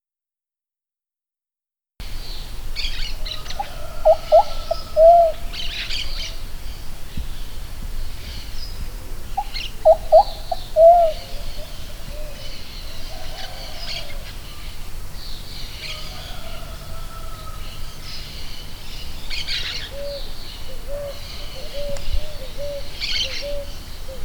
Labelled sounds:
Plumbeous Pigeon (Patagioenas plumbea)
- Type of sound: song
- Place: Brasília, Distrito Federal, Brazil
- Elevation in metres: 800
- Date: 2016-12-11 07:40